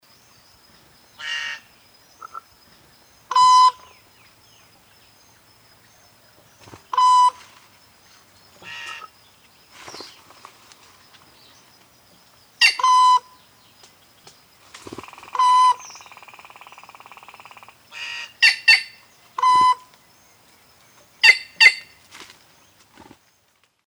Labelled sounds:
White-naped Jay (Cyanocorax cyanopogon)
- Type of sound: call
- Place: Cavernas do Peruaçu National Park, Brazil
- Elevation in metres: 750
- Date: 1999-12-21 07:41
- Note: Same flock as in XC82200 and 82207. These are calls J, E, A and H in our DVD-ROM 'Birds of Brazil'